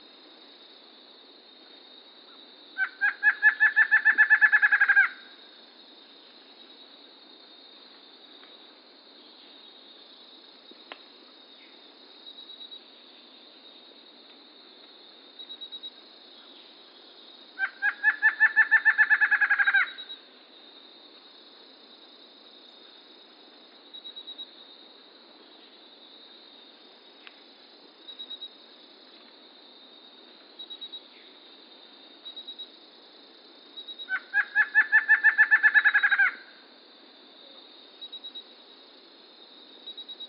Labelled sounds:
Chestnut-backed Antshrike (Thamnophilus palliatus)
- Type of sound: song
- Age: adult
- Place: San Ignacio de Velasco (near Bella Angélica), José Miguel de Velasco, Departamento de Santa Cruz, Bolivia
- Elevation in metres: 260
- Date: 2021-05-24 17:32
- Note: In a year before by fire destroyed tall tierra firme forest. Mr. Miller Alexandre helped to change the ID from T. doliatus into T. palliatus